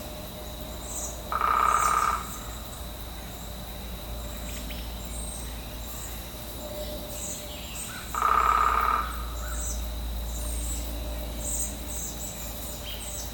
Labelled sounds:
Hairy Woodpecker (Leuconotopicus villosus)
- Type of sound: call
- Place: Hendrix Habitat - Fairview, Williamson County, Tennessee, United States
- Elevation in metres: 260
- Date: 2020-06-15 06:00
- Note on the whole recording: I'm pretty sure that this is a Hairy Woodpecker but I'm really interested what I'm hearing at 30 seconds. Recorded unattended with AudioMoth